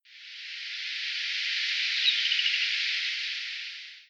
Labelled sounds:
Little Grebe (Tachybaptus ruficollis)
- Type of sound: flight call
- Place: Tychy Hetmańska (near Tychy), Tychy, śląskie, Poland
- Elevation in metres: 260
- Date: 2019-04-12 04:00
- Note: Nocturnal recording in the city. High and low pass filters. ZOOM H1